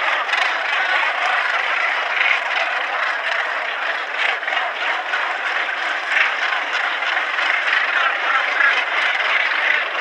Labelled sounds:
Northern Gannet (Morus bassanus)
- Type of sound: call